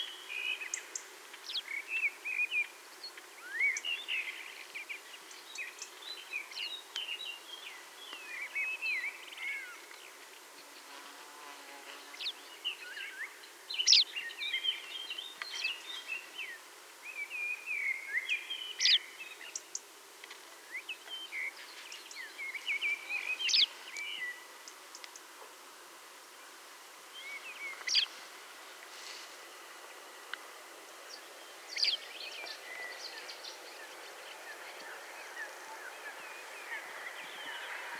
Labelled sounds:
Tawny Pipit (Anthus campestris)
- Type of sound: flight call
- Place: Rogliano, Haute-Corse, Corse, France
- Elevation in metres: 0
- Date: 2019-04-16 07:00